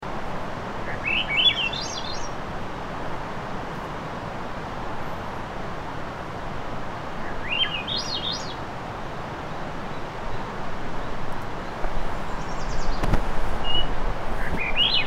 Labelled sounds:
Swainson's Thrush (Catharus ustulatus)
- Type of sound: song
- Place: Rico Hot Springs, Rico, Dolores County, Colorado, United States
- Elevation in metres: 2700
- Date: 2016-06-29 11:05